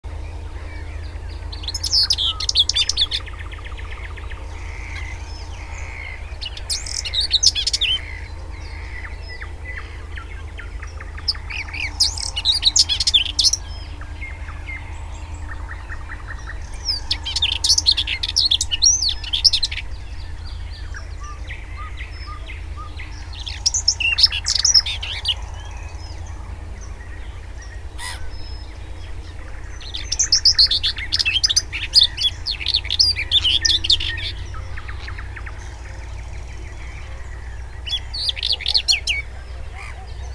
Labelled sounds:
Common Whitethroat (Curruca communis)
- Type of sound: song
- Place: Poretskiy rayon, Chuvashia, Russian Federation
- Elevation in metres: 80
- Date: 2016-05-17 03:30